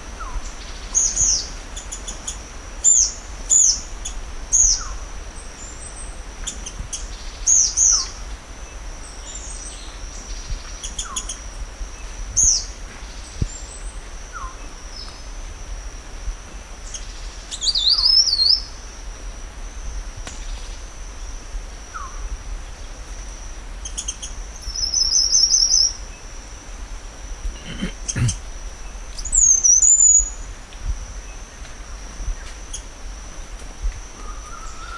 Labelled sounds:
Yellow-breasted Warbler (Phylloscopus montis)